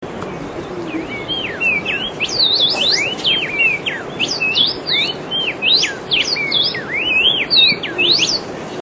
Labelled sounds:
Inca Wren (Pheugopedius eisenmanni)
- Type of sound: duet, song
- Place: Peru Machu Picchu, Cuzco, Peru
- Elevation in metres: 2400
- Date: 2006-11-16 8:01